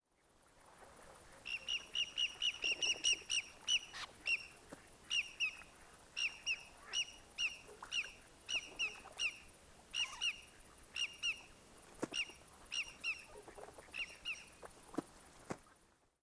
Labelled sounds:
Common Greenshank (Tringa nebularia)
- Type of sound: call
- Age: juvenile
- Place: Gmina Krzywiń (near Krzywiń), Powiat kościański, Wielkopolskie, Poland
- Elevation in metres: 70
- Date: 2021-08-11 22:30